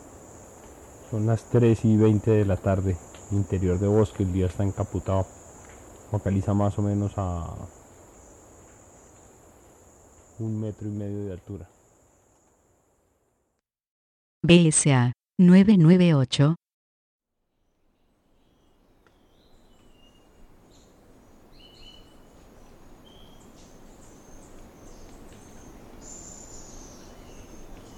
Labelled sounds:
Spotted Barbtail (Premnoplex brunnescens)
- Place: Territorio Kofán, Ríos Rumiyaco-Rancheria cuenca alta, Colombia
- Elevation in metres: 800
- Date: 1998-09-18